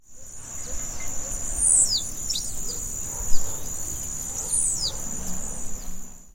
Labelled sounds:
Blue-black Grassquit (Volatinia jacarina)
- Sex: male
- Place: Pereira, Risaralda, Colombia
- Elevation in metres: 1300
- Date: 2022-12-06 10:00